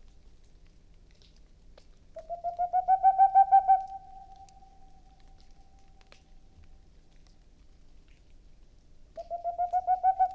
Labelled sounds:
Boreal Owl (Aegolius funereus)
- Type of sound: song